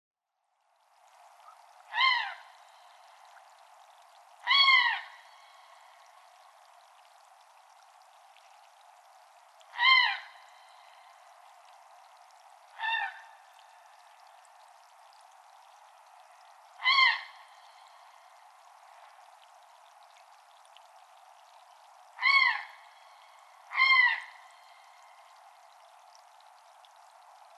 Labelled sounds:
Grey Heron (Ardea cinerea)
- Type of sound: call
- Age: juvenile
- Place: Powiat bełchatowski, województwo łódzkie, Poland
- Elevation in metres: 200
- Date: 2020-08-20 18:00
- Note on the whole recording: probably young bird hatched this year begging for food for any adults around